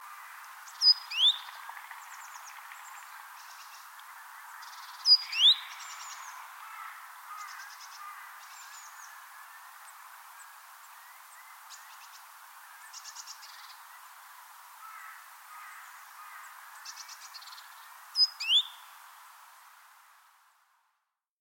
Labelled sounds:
Great Tit (Parus major)
- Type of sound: call
- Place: Cudrefin, Broye-Vully, Vaud, Switzerland
- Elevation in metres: 420
- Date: 2016-01-03 08:15